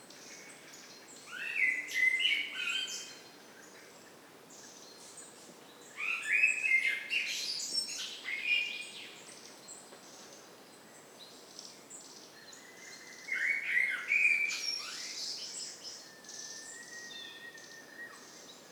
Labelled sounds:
Common Blackbird (Turdus merula)
- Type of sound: song